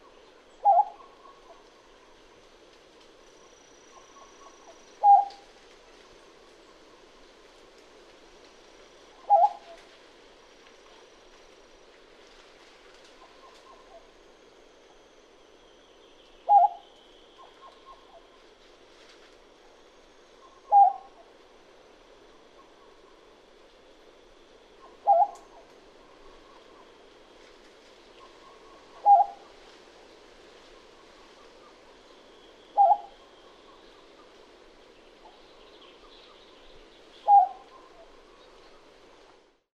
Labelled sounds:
Rufous-headed Ground Roller (Atelornis crossleyi)
- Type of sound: song